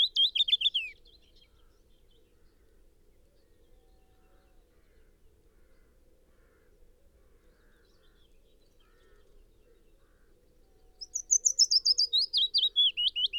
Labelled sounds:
Willow Warbler (Phylloscopus trochilus)
- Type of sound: song